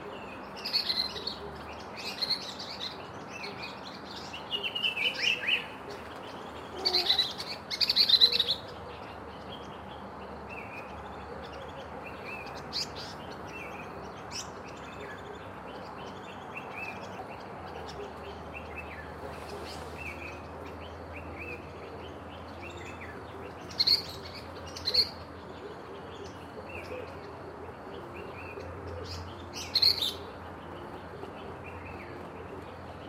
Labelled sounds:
African Paradise Flycatcher (Terpsiphone viridis)
- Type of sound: song
- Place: Bronkhorstspruit (near Shere), Pretoria, Gauteng, South Africa
- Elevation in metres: 1400
- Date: 2017-12-20 08:00